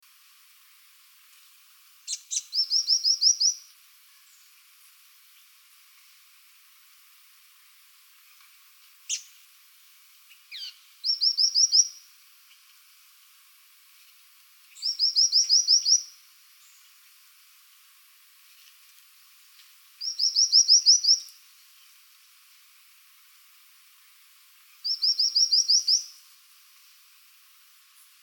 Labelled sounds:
Creamy-bellied Gnatcatcher (Polioptila lactea)
- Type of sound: song
- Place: Rio dos Cedros, Santa Catarina, Brazil
- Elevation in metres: 650
- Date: 2018-04-30 10:00